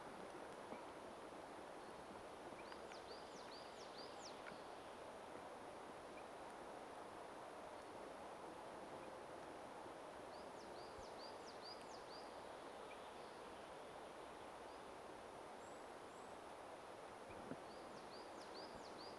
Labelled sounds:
Eurasian Bullfinch (Pyrrhula pyrrhula)
- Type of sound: call, noise makes by wings
- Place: Gmina Bliżyn (near Bliżyn), Skarżysko County, Świętokrzyskie Voivodeship, Poland
- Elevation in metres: 260
- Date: 2022-04-22 09:00